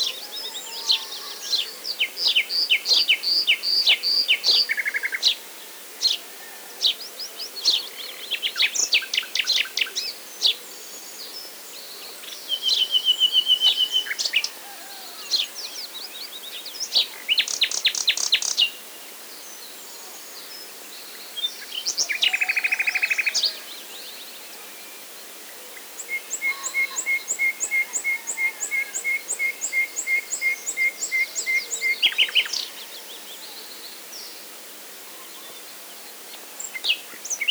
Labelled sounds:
Common Nightingale (Luscinia megarhynchos)
- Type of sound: song